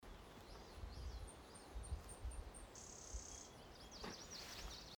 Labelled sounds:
Gansu Leaf Warbler (Phylloscopus kansuensis)
- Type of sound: song
- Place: Lianhua Mountain Gansu Province, China
- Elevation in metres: 3000
- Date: 2022-06-28 6:48